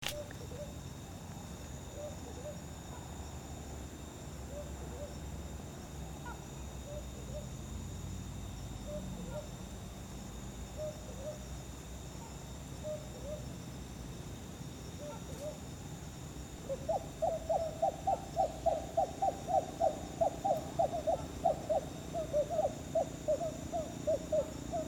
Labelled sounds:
Timor Boobook (Ninox fusca)
- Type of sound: call
- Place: oelnasi Timor, Indonesia
- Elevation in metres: 500
- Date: 2015-09-24 19:00
- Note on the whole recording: Two birds responding them